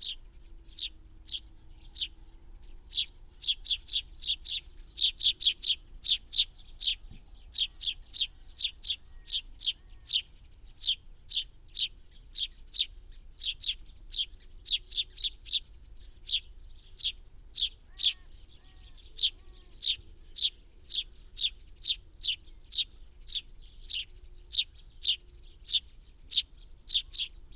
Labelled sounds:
Eurasian Tree Sparrow (Passer montanus)
- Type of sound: call